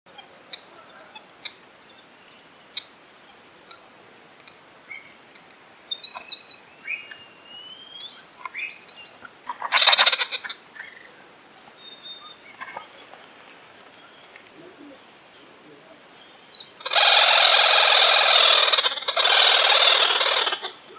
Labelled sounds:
Least Grebe (Tachybaptus dominicus)
- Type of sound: song
- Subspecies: brachyrhynchus
- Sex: female, male
- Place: Santa Rita do Novo Destino, Goiás, Chácara Jayrson, Brazil
- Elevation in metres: 500
- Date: 2018-04-29 10:15